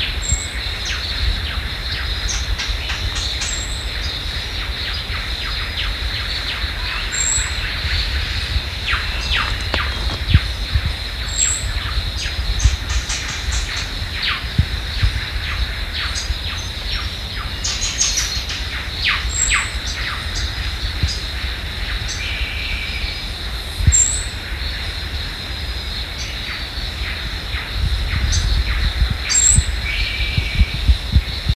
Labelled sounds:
Mottled Flowerpecker (Dicaeum tristrami)
- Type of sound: call